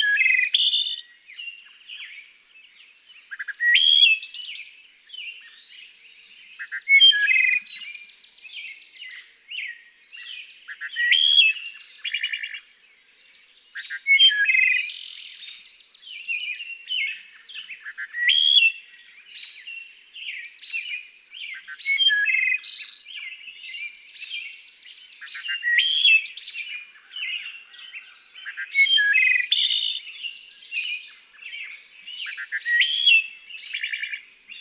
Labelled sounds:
Wood Thrush (Hylocichla mustelina)
- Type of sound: dawn song